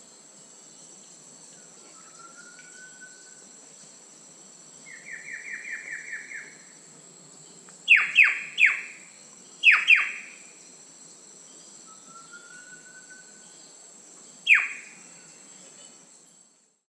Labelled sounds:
Scarlet-rumped Cacique (Cacicus microrhynchus)
- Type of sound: alarm call